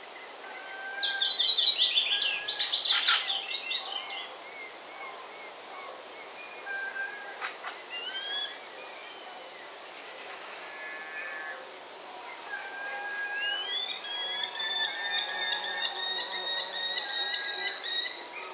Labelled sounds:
Merlin (Falco columbarius)